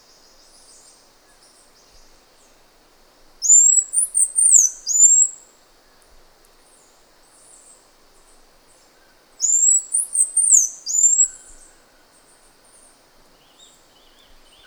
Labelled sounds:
Half-collared Sparrow (Arremon semitorquatus)
- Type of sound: canto